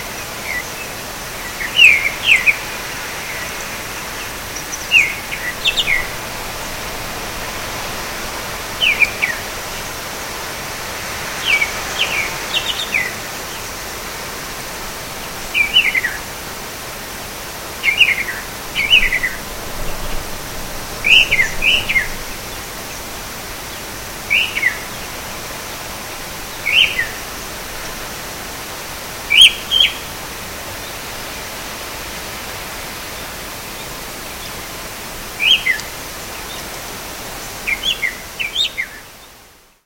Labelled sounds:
Tropical Mockingbird (Mimus gilvus)
- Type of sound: song